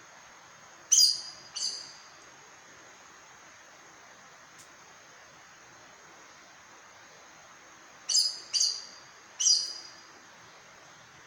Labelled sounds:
Collared Aracari (Pteroglossus torquatus)
- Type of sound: song